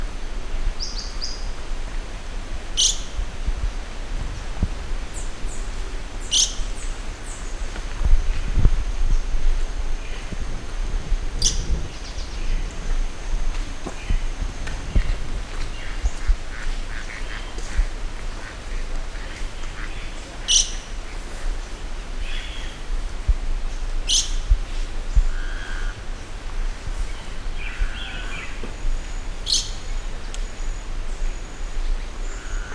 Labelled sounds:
Olivaceous Flatbill (Rhynchocyclus olivaceus)
- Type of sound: Call
- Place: Pipeline Road, Colon, Panama
- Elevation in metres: 100
- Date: 2007-11-20